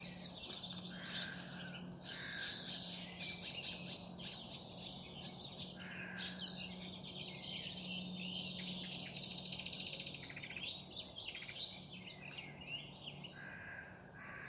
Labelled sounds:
Marsh Warbler (Acrocephalus palustris)
- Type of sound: song
- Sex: male
- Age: adult
- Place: Stockholm, Stockholm Municipality, Stockholms län, Sweden
- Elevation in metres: 10
- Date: 2022-06-06 07:30